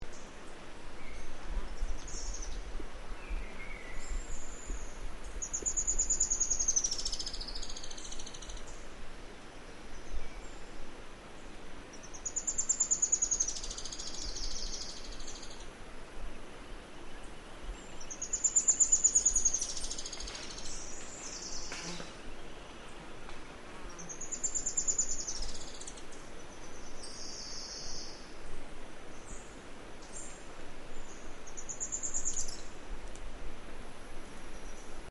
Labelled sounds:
Ash-browed Spinetail (Cranioleuca curtata)
- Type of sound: song
- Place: Cabanas Copalinga, Zamora, Zamora-Chinchipe, Ecuador
- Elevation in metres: 1330
- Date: 2011-05-01 11:20
- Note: From a ravine just off the 'red' trail, well up into the hillside primary forest above the lodge cabins